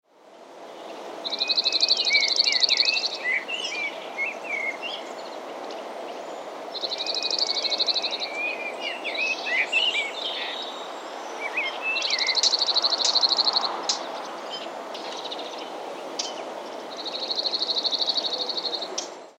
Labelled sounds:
Cirl Bunting (Emberiza cirlus)
- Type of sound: song
- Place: Veiga de Pedramarrada, Carnota, Galicia, Spain
- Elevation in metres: 10
- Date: 2022-03-19 16:00